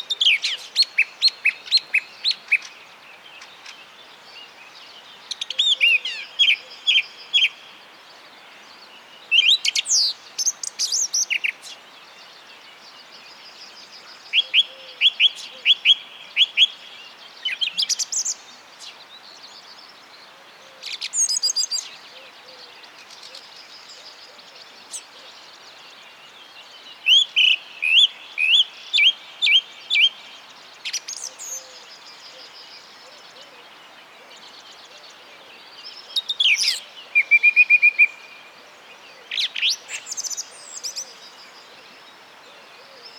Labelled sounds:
Song Thrush (Turdus philomelos)
- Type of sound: song